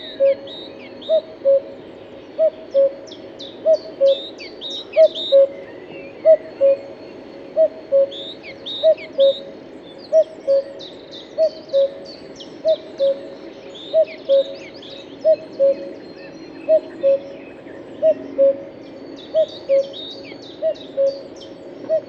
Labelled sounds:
Common Cuckoo (Cuculus canorus)
- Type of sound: song